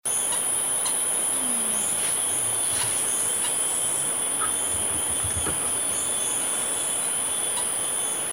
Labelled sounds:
Stripe-cheeked Woodpecker (Piculus callopterus)
- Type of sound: call
- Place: Altos del Torreón, Altos de Cerro Azul, Panama
- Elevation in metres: 800
- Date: 2013-05-05 14:30
- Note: Female just arrived at dead trunk with nest hole, advising sitting male of her arrival